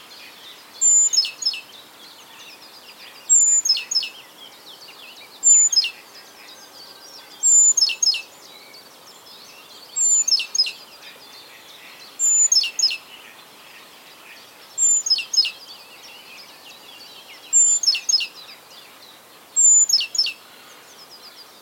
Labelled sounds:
Great Tit (Parus major)
- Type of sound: subsong
- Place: Geel, Antwerpen, Vlaanderen, Belgium
- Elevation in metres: 20
- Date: 2020-04-04